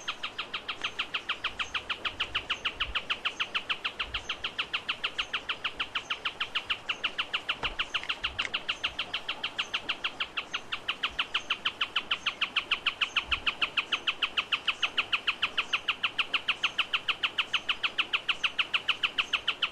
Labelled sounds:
White-crowned Tapaculo (Scytalopus atratus)
- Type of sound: song